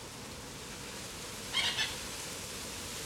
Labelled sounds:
Common Moorhen (Gallinula chloropus)
- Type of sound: flight call
- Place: tuin Guus, Laplacestraat Amsterdam, Netherlands
- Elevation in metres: 0
- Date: 2019-08-08 02:25